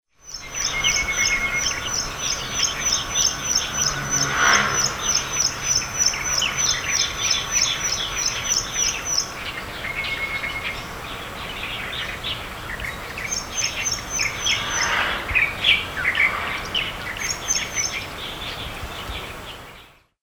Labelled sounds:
Plain Prinia (Prinia inornata)
- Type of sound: song
- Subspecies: flavirostris
- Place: National Taiwan University, Taipei City, Taiwan
- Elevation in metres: 10
- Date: 2009-03-27 08:40